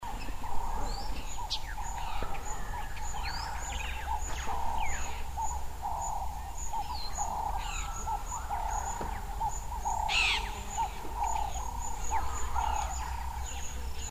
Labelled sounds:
Ring-necked Dove (Streptopelia capicola)
- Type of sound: call
- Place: South Luangwa National Park Kapamba, Zambia
- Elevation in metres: 510
- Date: 2007-07-18